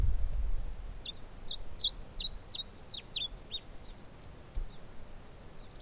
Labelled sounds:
Cape Bunting (Emberiza capensis)
- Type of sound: song
- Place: West Coast National Park, Western Cape, South Africa
- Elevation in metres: 0
- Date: 2014-08-30 10:00